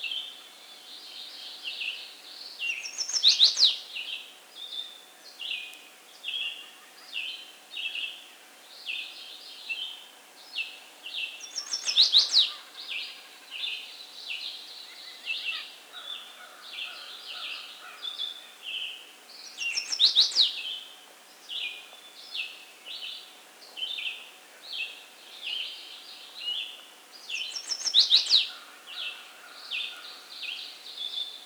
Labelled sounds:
Chestnut-sided Warbler (Setophaga pensylvanica)
- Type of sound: song